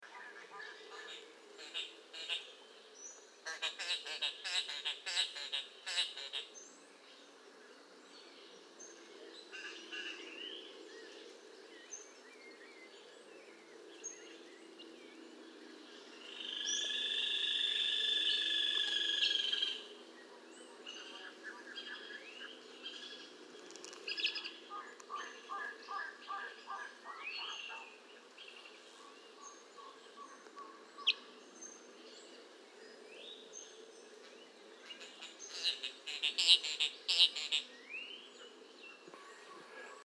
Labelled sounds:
Masked Tityra (Tityra semifasciata)
- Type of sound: call
- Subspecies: griseiceps
- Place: Tecuitata (pueblo), Nayarit, Mexico
- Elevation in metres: 500
- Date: 2019-04-27 09:29